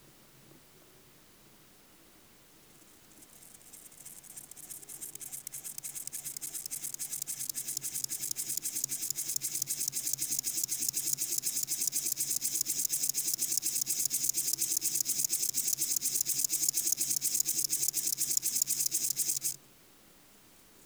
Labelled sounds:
Chorthippus apricarius
- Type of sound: calling song
- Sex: male
- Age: adult
- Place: Wijlre, Wrakelberg, Netherlands
- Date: 1992-08-22
- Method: studio recording
- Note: op 0.41